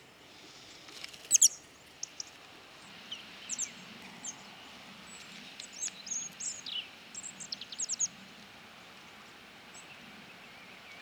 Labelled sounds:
Buff-bellied Pipit (Anthus rubescens)
- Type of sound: flight call
- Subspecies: rubescens
- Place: Arrondissement de Quimper (near Île-de-Sein), Finistère, Bretagne, France
- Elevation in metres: 10
- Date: 2023-10-02 09:30